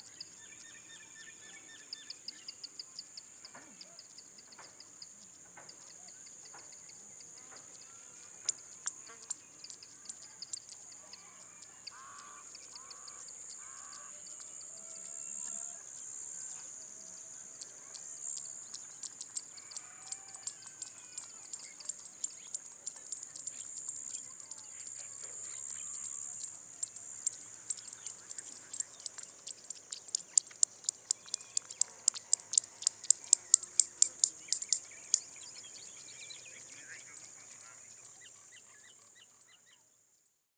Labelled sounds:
Madagascar Cisticola (Cisticola cherina)
- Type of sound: song